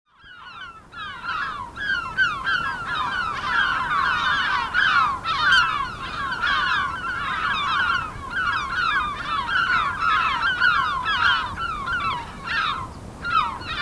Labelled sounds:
European Herring Gull (Larus argentatus)
- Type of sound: alarm call, call, mew call, long call
- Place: Skomer, close to the Wardens House., United Kingdom
- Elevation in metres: 0
- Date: 1983-04-29